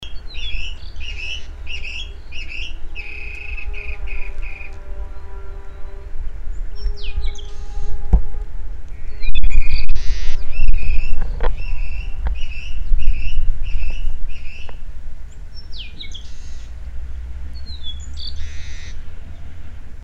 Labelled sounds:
Plumbeous Rail (Pardirallus sanguinolentus)
- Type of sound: call
- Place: Lima, Lima, Lima Region, Peru
- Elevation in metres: 80
- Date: 2011-01-11 10:00